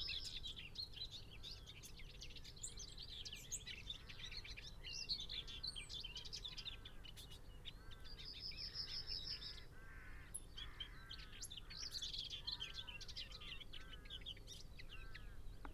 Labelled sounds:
Lesser Whitethroat (Curruca curruca)